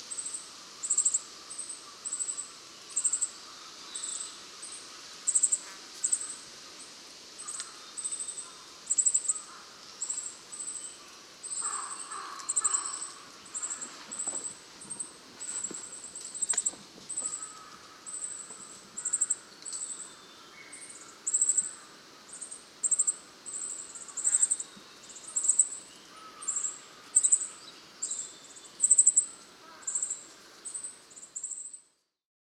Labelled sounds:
Asian Stubtail (Urosphena squameiceps)